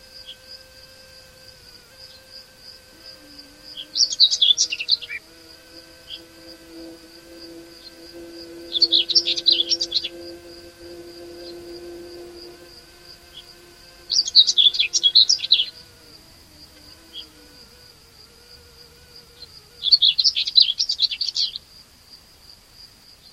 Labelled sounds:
Common Whitethroat (Curruca communis)
- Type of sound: song